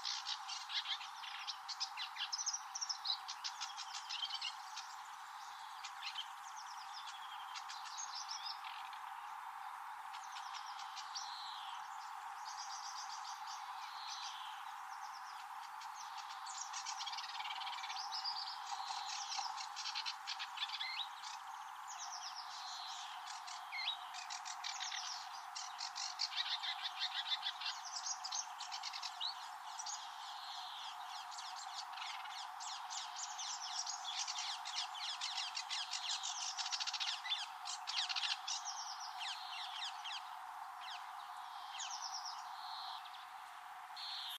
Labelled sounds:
Sedge Warbler (Acrocephalus schoenobaenus)
- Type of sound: song